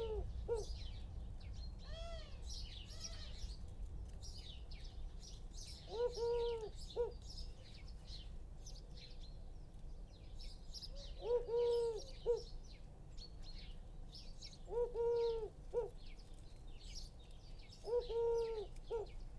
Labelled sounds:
Eurasian Collared Dove (Streptopelia decaocto)